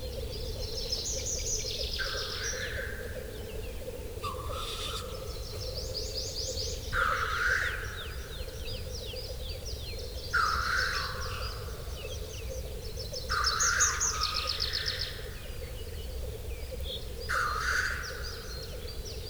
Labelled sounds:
Black Grouse (Lyrurus tetrix)
- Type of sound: song